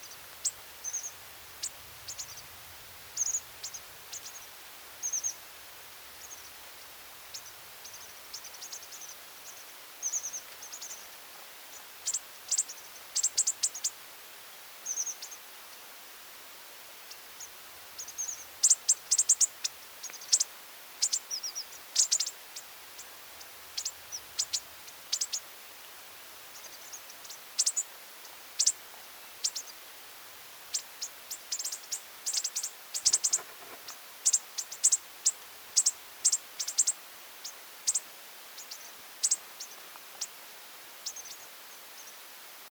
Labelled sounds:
American Bushtit (Psaltriparus minimus)
- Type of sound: call